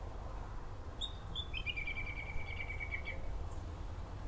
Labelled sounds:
Little Grebe (Tachybaptus ruficollis)
- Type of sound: flight call, nocturnal flight call
- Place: Moeskroen, Henegouwen, Waals Gewest, Belgium
- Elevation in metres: 30
- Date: 2021-04-17 23:30